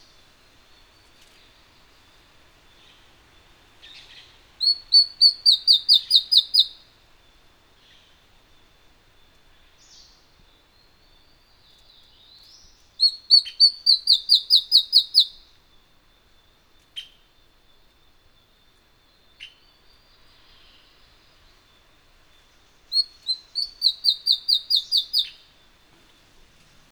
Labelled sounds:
Dull-mantled Antbird (Sipia laemosticta)
- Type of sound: song